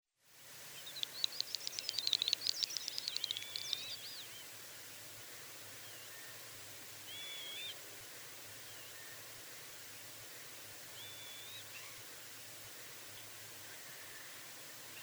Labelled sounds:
Great Snipe (Gallinago media)
- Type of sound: song
- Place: Uppsala, Arike Fyris, Sweden
- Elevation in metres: 50
- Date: 2011-05-15 22:40